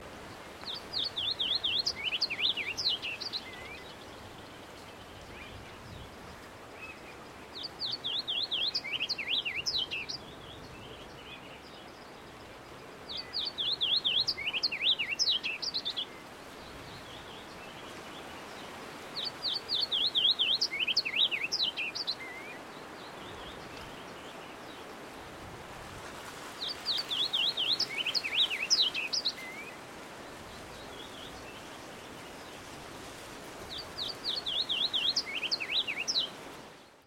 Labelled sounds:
Southern Yellowthroat (Geothlypis velata)
- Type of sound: song
- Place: Reserva Ecológica Costanera Sur, Buenos Aires, Argentina
- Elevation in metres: 0
- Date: 2019-10-31 09:00